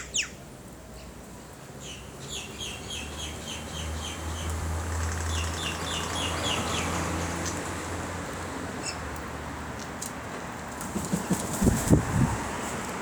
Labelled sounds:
Common Myna (Acridotheres tristis)
- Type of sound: song